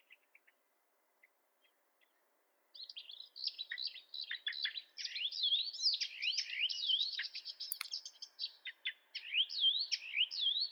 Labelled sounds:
Blyth's Reed Warbler (Acrocephalus dumetorum)
- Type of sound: song